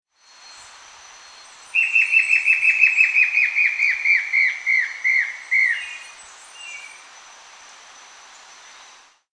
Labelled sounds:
Straight-billed Woodcreeper (Dendroplex picus)
- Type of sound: call
- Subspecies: dugandi
- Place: RNA El Paujil, Santander, Colombia
- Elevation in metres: 310
- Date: 2011-02-03 09:00